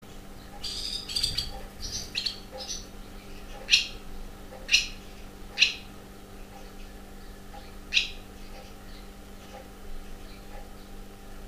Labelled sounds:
Barn Swallow (Hirundo rustica)
- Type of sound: call, flight call, song
- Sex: female, male
- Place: chiclana, cádiz, andalucía, Spain
- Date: 2017-03-20